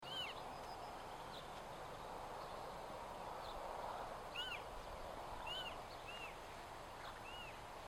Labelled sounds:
Swamp Harrier (Circus approximans)
- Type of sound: call
- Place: Lower Shotover, Queenstown Lakes District, Otago, New Zealand
- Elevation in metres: 360
- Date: 2014-10-02 16:00
- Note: Birds calling in a garden. California Quail were seen nearby